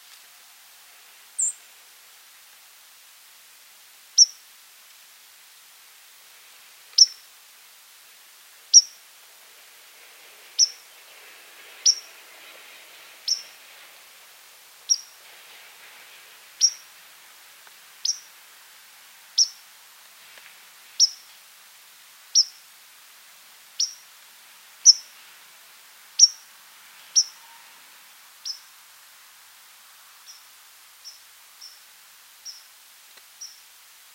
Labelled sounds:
White-throated Sparrow (Zonotrichia albicollis)
- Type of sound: call
- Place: Cut Bank, Glacier County, Montana, United States
- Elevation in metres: 1100
- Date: 2017-10-13 11:41